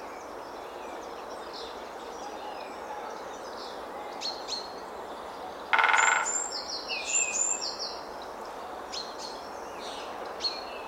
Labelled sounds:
Great Spotted Woodpecker (Dendrocopos major)
- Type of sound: drumming